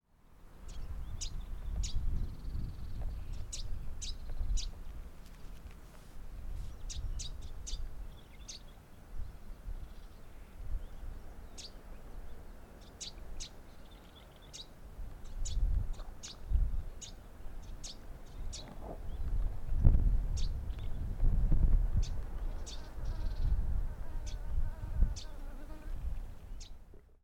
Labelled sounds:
Plain Leaf Warbler (Phylloscopus neglectus)
- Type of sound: call
- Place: Bhalghelam Island, United Arab Emirates
- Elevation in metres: 0
- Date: 2020-10-19 10:00
- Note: Calls given by close bird whilst foraging in low Acacia plantation